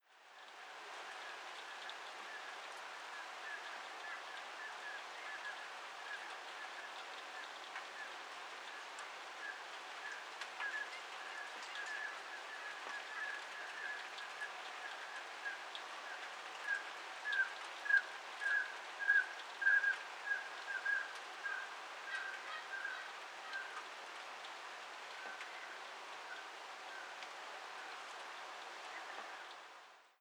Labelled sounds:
Common Scoter (Melanitta nigra)
- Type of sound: nocturnal flight call
- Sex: female, male
- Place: Middelfart, Denmark
- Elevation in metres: 10
- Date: 2020-03-31 22:30
- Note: raining